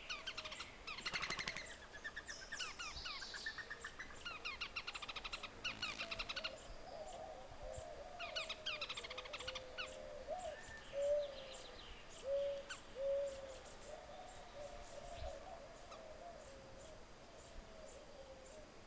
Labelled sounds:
Rufous-crowned Sparrow (Aimophila ruficeps)
- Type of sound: call